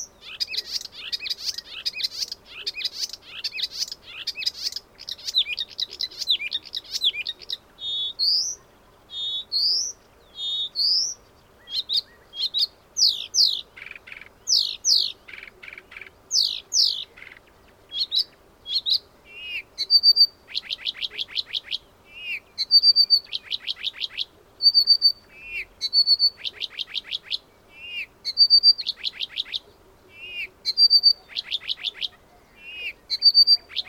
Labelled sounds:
Blyth's Reed Warbler (Acrocephalus dumetorum)
- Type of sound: song